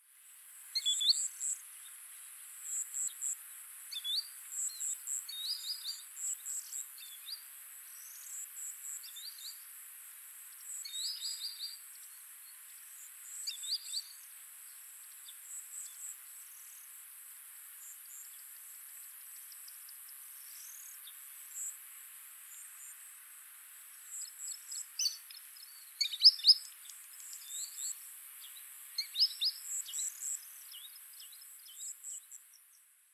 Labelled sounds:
Green Sandpiper (Tringa ochropus)
- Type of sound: call
- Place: That Luang lake & fields, Vientiane Prefecture, Laos
- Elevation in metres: 160
- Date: 2020-08-27 08:15
- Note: Two birds flushed from edge of flooded field